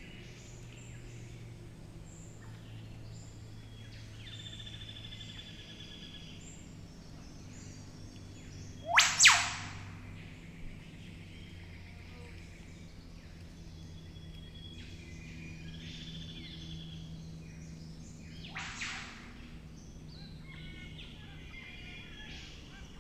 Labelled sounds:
Eastern Whipbird (Psophodes olivaceus)
- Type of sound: call